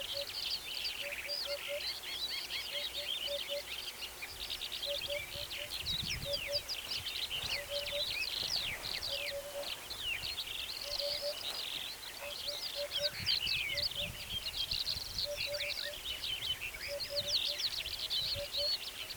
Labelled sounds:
Eurasian Hoopoe (Upupa epops)
- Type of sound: song